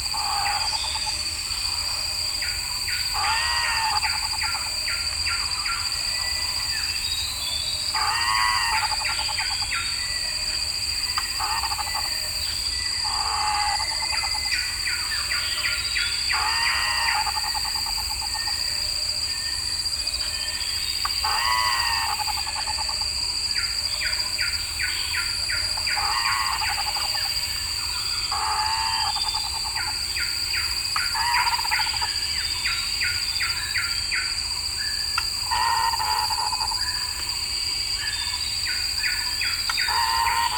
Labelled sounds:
Mountain Peacock-Pheasant (Polyplectron inopinatum)
- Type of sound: call